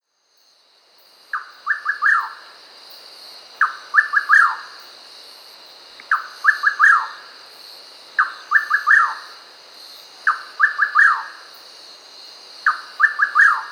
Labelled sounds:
Rufous Nightjar (Antrostomus rufus)
- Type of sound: song
- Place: Candelaria, Misiones, Candelaria, Misiones, Argentina
- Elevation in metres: 150
- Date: 2020-10-31 21:00
- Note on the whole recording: Desde el borde de un mogote de selva, a media altura